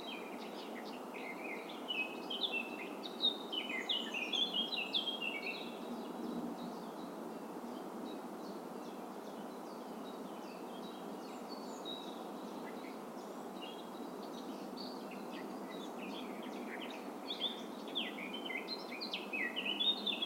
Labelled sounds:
Eurasian Blackcap (Sylvia atricapilla)
- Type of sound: song